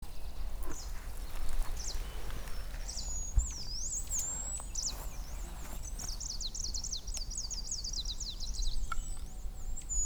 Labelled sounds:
Greenish Warbler (Phylloscopus trochiloides)
- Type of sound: call, song
- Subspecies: viridanus
- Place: Gorod Noyabr'sk, Yamalo-Nenetskiy, Russian Federation
- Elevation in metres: 90
- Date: 2018-06-12 08:30